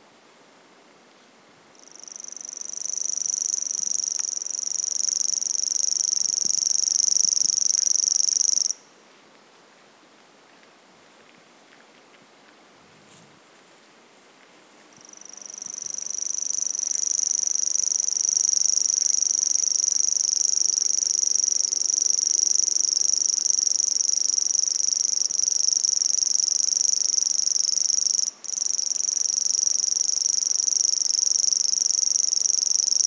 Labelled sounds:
Common Grasshopper Warbler (Locustella naevia)
- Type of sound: song